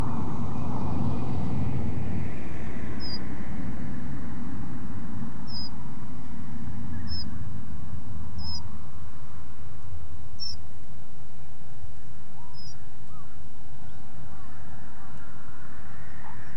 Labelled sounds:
Dunnock (Prunella modularis)
- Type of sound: call
- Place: Ballyvoge, Cork, County Cork, Ireland
- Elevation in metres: 50
- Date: 2021-10-01 08:00